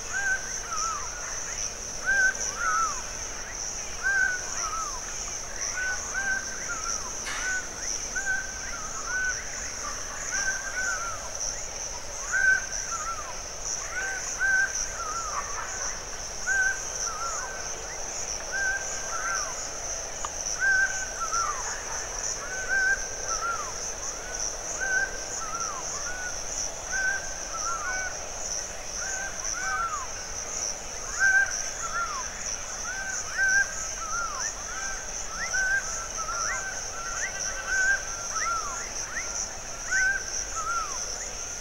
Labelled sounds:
Laughing Falcon (Herpetotheres cachinnans)